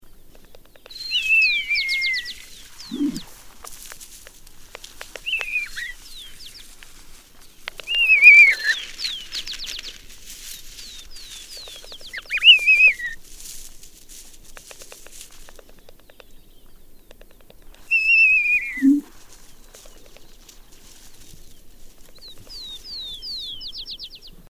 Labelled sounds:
Lesser Rhea (Rhea pennata)
- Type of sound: call
- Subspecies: pennata
- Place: PN Torres del Paine, XII Region, Chile
- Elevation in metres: 150
- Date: 2011-11-17 08:40
- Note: high-pitched calls from one of twenty-two chicks running away from me, with two low-pitched booms (at 3s and 19s) from the male guarding them. The clicking sounds throughout are some kind of mechanical noise made by the male (with its bill I believe), possibly a threatening sound towards the recordist?